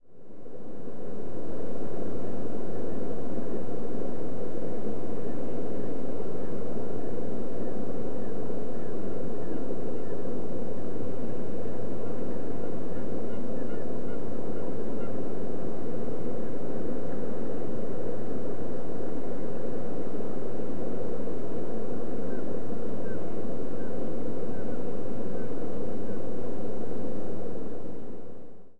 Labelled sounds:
Common Scoter (Melanitta nigra)
- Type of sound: nocturnal flight call
- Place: Landsort, Nynäshamn Municipality, Stockholms län, Sweden
- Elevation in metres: 10
- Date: 2022-04-11 01:00